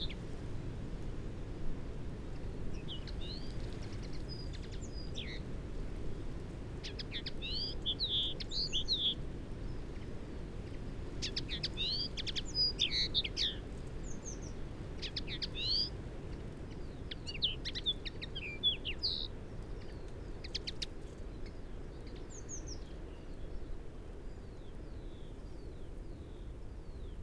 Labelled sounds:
Common Linnet (Linaria cannabina)
- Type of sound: song
- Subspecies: cannabina
- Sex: male
- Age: adult
- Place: Ryedale District, (near Weaverthorpe), North Yorkshire, England, United Kingdom
- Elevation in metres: 110
- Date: 2021-04-08 08:30